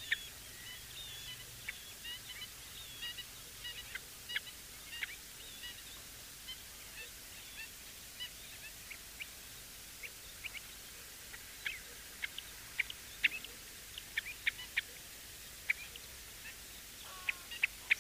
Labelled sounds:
Pied Avocet (Recurvirostra avosetta)
- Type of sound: call